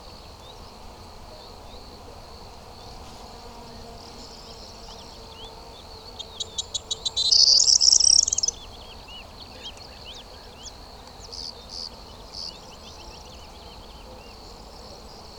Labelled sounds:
Corn Bunting (Emberiza calandra)
- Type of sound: song